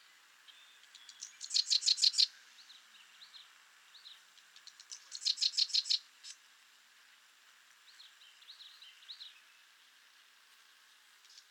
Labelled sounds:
Grass Wren (Cistothorus platensis)